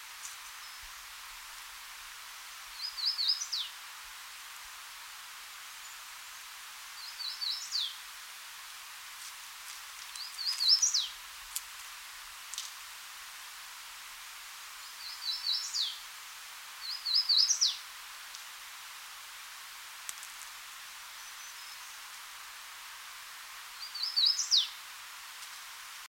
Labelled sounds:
Hooded Warbler (Setophaga citrina)
- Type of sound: song